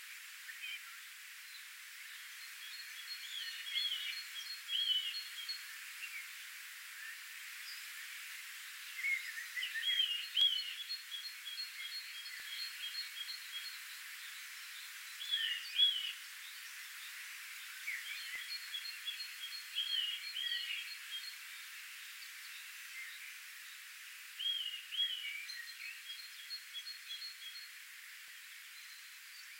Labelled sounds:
Eurasian Nuthatch (Sitta europaea)
- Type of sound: song